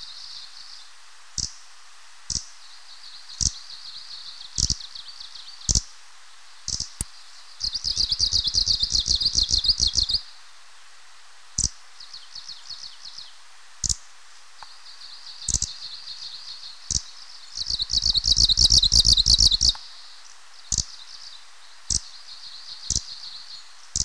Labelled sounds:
Kamchatka Leaf Warbler (Phylloscopus examinandus)